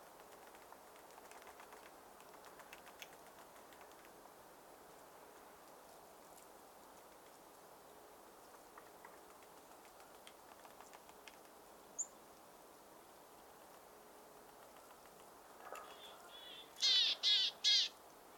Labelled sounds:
Willow Tit (Poecile montanus)